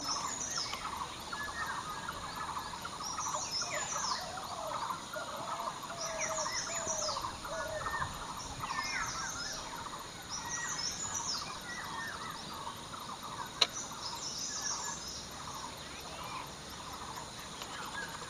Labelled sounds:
Blue-throated Barbet (Psilopogon asiaticus)
- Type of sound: song
- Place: Kaski (near Lekhnath), Gandaki, Mid-Western Development Region, Nepal
- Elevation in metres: 800
- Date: 2012-02-06 08:00